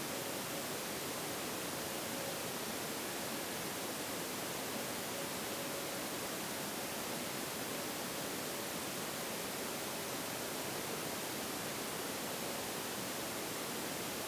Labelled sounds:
Ural Owl (Strix uralensis)
- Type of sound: duet